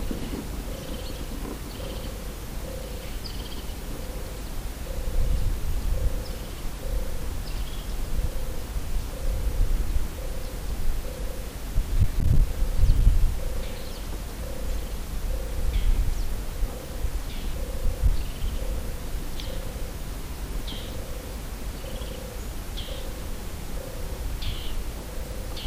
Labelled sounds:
European Turtle Dove (Streptopelia turtur)
- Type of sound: song
- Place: Parentis-en-Born, Landes forest, Aquitaine, France
- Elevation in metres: 40
- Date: 2016-07-12 10:30
- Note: Bird perched on wire and then, flying to tall pine trees at forest edge. It was great to see this species again. Following several years of abundance, this species has been affected by heavy hunting in our region and probably on its wintering grounds too. To see this bird was a great pleasure today!